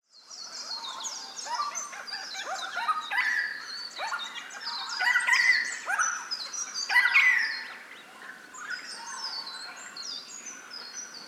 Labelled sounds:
Grey-crowned Babbler (Pomatostomus temporalis)
- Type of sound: call, song
- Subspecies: temporalis
- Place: Gilgai Wetland, Pilliga, New South Wales, Australia
- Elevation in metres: 220
- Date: 2020-06-28 08:00